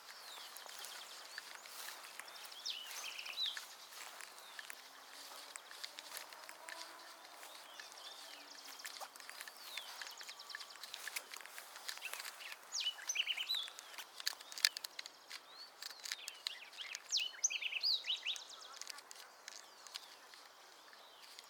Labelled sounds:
House Wren (Troglodytes aedon)
- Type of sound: song
- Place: Cundinamarca, Bogotá D.C., Parque La Florida, Colombia
- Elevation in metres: 2500
- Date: 2016-05-04 08:20